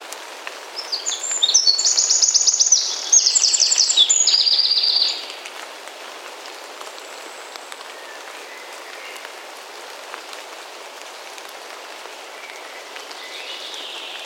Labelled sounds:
Eurasian Wren (Troglodytes troglodytes)
- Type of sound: song
- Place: Augsburg, Siebentischwald, south-west Schiessplatzheide, Germany
- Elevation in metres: 500
- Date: 2014-05-15 07:00